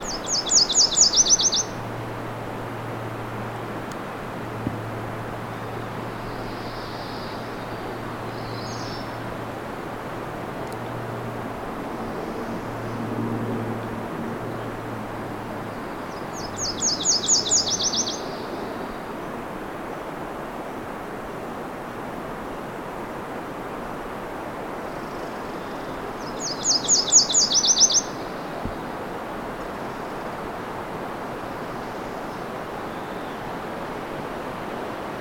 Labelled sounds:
Nashville Warbler (Leiothlypis ruficapilla)
- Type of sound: song
- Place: Boy Scout Road, Oquossoc, Franklin County, Maine, United States
- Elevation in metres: 460
- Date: 2018-05-25 12:17
- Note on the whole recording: Song recorded at the edge of a bog. Recorded in windy conditions. There are other background species that are a bit faint for me to recognize. Equipment: Sony PCM-M10 and a Sennheiser ME67. Edits to the file: trimmed and normalized to -3 dB